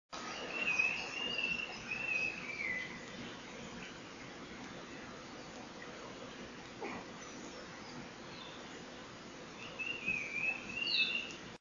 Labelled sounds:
Rufous-browed Peppershrike (Cyclarhis gujanensis)
- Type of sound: song
- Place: Quebrada Shambo, Zona Reservada Laquipampa, Ferrenafe, Lambayeque, Peru
- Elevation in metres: 1400